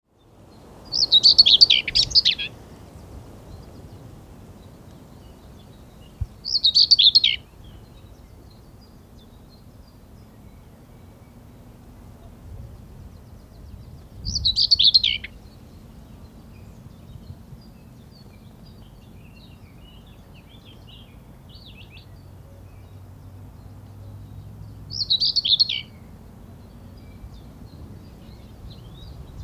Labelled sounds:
Common Whitethroat (Curruca communis)
- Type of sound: song
- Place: Ellekrattet, Grenen, Skagen, Frederikshavn Municipality, North Denmark Region, Denmark
- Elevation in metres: 10
- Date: 2015-05-26 12:00